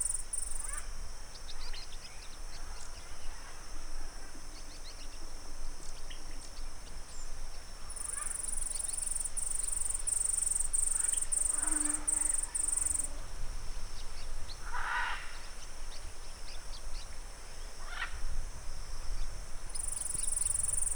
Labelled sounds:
Gilded Sapphire (Hylocharis chrysura)
- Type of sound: song